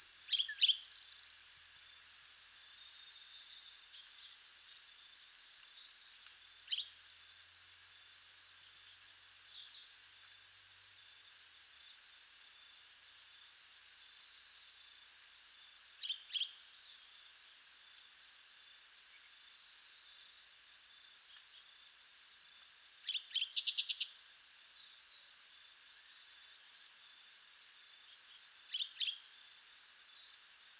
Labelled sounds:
Spotted Towhee (Pipilo maculatus)
- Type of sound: song
- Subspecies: oaxacae
- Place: San Juan del Estado, San Juan del Estado, Oaxaca, Mexico
- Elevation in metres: 1900
- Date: 2021-07-23 08:00